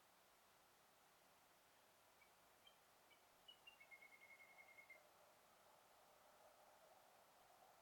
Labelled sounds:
Little Grebe (Tachybaptus ruficollis)
- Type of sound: flight call
- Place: Tegelhagen, Sollentuna Municipality, Stockholms län, Sweden
- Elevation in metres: 30
- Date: 2021-04-14 01:45
- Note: Nocmic